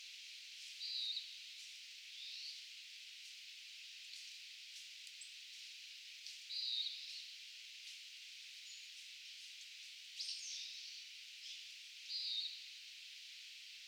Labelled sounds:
Western Wood Pewee (Contopus sordidulus)
- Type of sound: call
- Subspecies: veliei
- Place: South Fork Road, Portal, Arizona, United States
- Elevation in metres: 1600
- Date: 2019-08-17 05:37